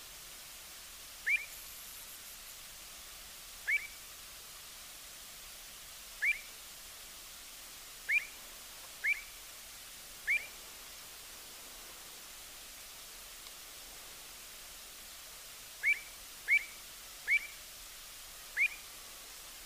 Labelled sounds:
Pied Avocet (Recurvirostra avosetta)